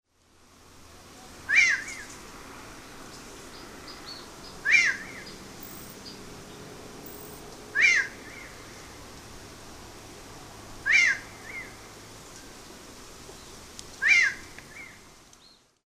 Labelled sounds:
Hooded Tinamou (Nothocercus nigrocapillus)
- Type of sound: call
- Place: Machu Picchu, Cuzco, Peru
- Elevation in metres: 2000
- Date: 2011-11-06 6:00
- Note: Turdus?